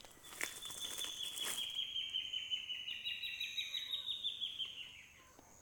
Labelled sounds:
Ash-breasted Antbird (Myrmoborus lugubris)
- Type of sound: song
- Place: Anavilhanas Archipelago, Amazonas, Brazil
- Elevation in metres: 10
- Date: 2020-12-26 09:00